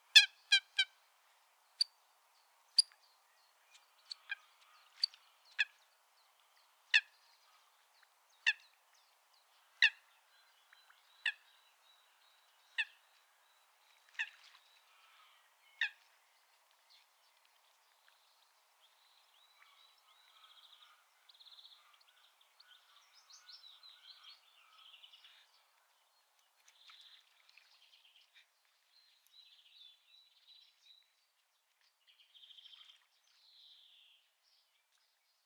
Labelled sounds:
Eurasian Coot (Fulica atra)